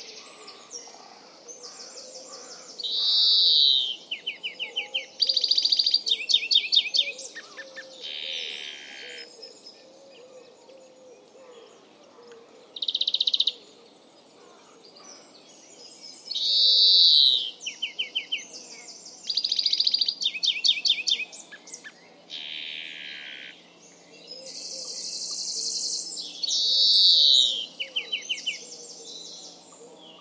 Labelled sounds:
European Greenfinch (Chloris chloris)
- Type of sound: song